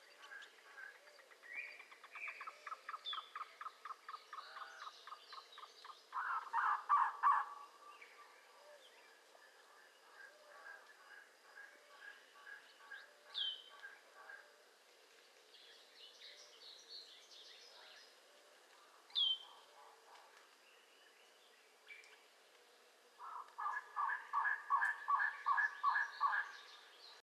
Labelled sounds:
Elegant Trogon (Trogon elegans)
- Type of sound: song